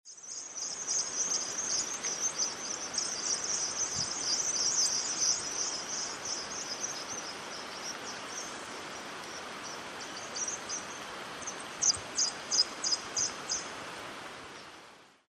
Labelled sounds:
White-collared Swift (Streptoprocne zonaris)
- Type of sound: call, song
- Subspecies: subtropicalis
- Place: ACP Amuicha Entza, Zamora, Zamora Chinchipe, Ecuador
- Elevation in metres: 1700
- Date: 2013-12-21 09:30